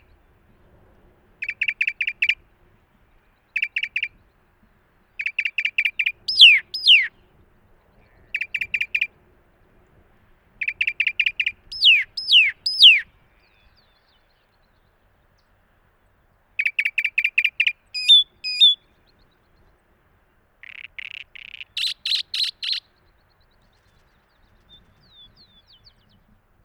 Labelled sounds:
Patagonian Mockingbird (Mimus patagonicus)
- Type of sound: song